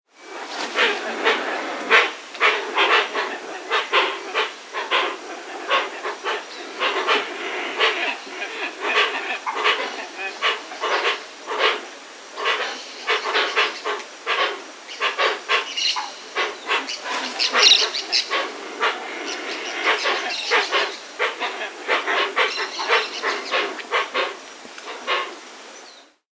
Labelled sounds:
Hoatzin (Opisthocomus hoazin)
- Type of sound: call
- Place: Cumaceba lodge, Loreto, Peru
- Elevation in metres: 100
- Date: 2010-07-28 14:30